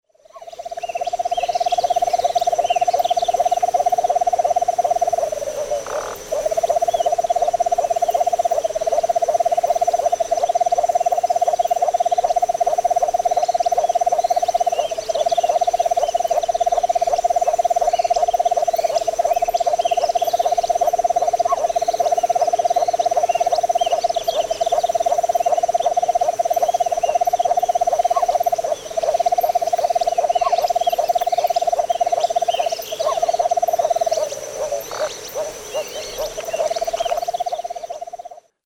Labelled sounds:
Lesser Nighthawk (Chordeiles acutipennis)
- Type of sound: song
- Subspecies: aequatorialis
- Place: Loja: SW of Zapotillo, Ecuador
- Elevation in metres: 150